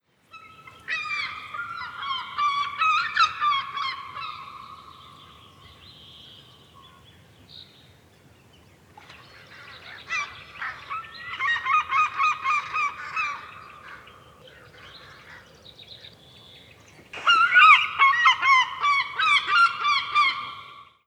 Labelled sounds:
European Herring Gull (Larus argentatus)
- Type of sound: call
- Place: Kylören, Västerbottens län, Sweden
- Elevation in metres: 0
- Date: 2022-05-09 06:00